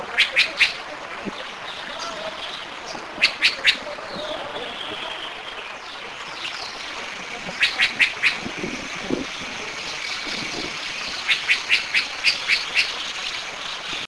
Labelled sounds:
Pale-breasted Thrush (Turdus leucomelas)
- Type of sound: call
- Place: Barinas, Barinas, Venezuela
- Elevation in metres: 120
- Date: 2008-03-08 07:00